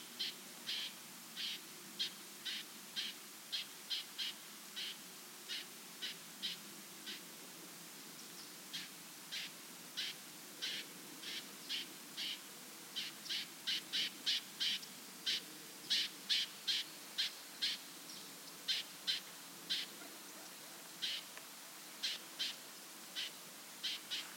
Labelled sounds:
Bewick's Wren (Thryomanes bewickii)
- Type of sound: call